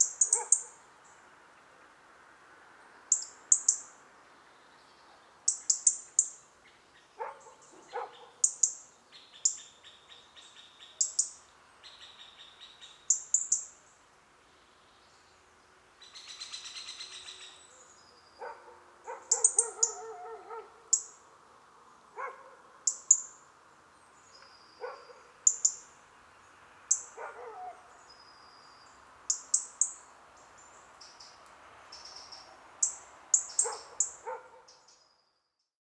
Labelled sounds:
European Robin (Erithacus rubecula)
- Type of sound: call